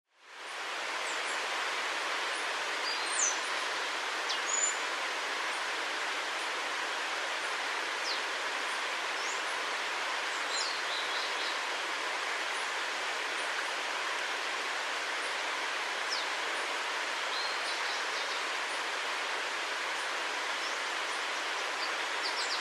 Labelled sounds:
Grey-browed Brushfinch (Arremon assimilis)
- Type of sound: song
- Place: Bosque protector Pagaibamba, Chotas, Cajamarca, Peru
- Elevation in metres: 3200
- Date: 2008-08-16 05:26